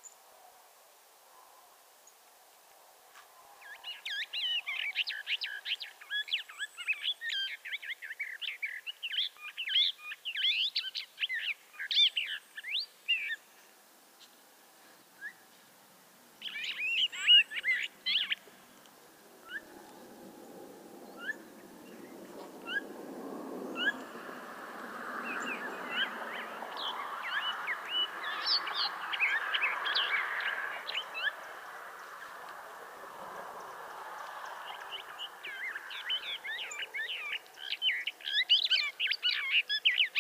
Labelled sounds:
Grey Thrasher (Toxostoma cinereum)
- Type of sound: song